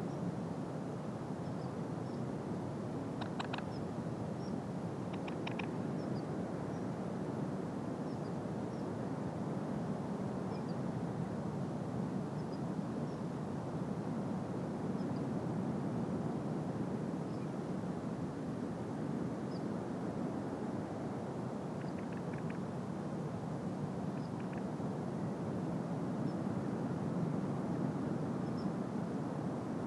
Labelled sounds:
Common Moorhen (Gallinula chloropus)
- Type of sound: nocturnal flight call